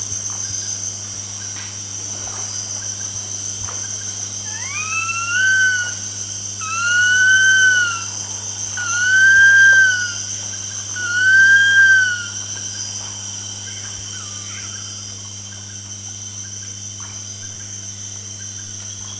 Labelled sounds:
Long-billed Woodcreeper (Nasica longirostris)
- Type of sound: call
- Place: Cocha Cashu Biological Station, Manu National Park, Peru
- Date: 2001-10-03
- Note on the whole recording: series of two bursts of calling,. Habitat: Evergreen lowland forest, Flood plain forest. Ref: CC12A546